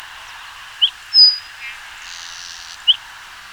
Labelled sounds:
Sierra Madre Sparrow (Xenospiza baileyi)
- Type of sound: song
- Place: Parque las maravillas, Topilejo, Mexico
- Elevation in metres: 2900
- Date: 2018-07-07 13:00